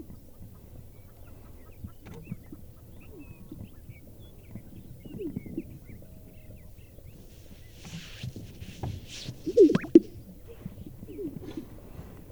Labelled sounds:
Sage Grouse (Centrocercus urophasianus)
- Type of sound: lekking